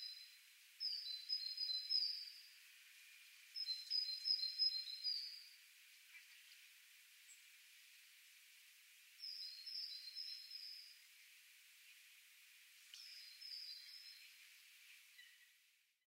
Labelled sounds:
Great Tit (Parus major)